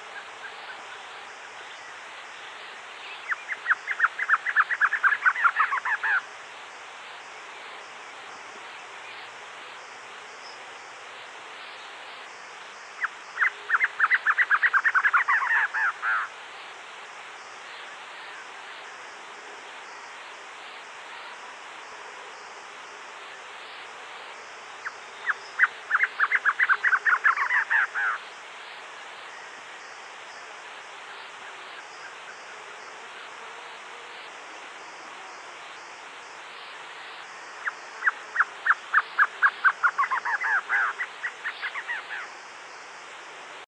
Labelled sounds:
Silvery-cheeked Antshrike (Sakesphorus cristatus)